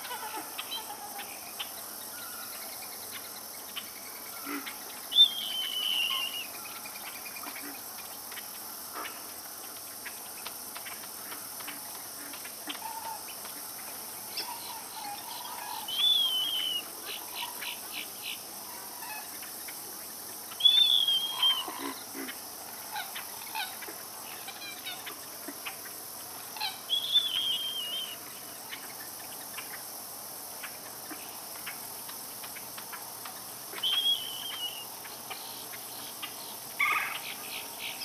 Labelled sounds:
Common Gallinule (Gallinula galeata)